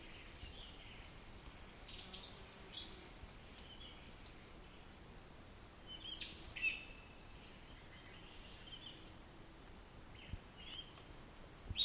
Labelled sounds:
Pale-eyed Thrush (Turdus leucops)
- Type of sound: song
- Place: Urpuma, Sandillani, PNN Cotapata, La Paz, Bolivia
- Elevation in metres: 1950